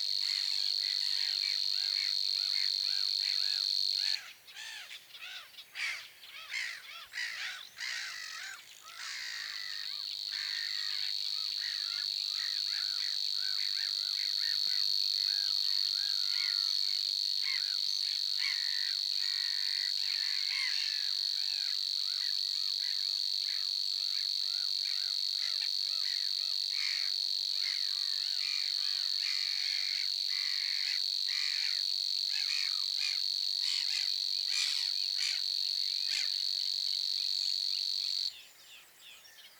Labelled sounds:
Savi's Warbler (Locustella luscinioides)
- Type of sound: song
- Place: Hensies, Hainaut, Région wallonne, Belgium
- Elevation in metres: 20
- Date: 2014-06-14 06:00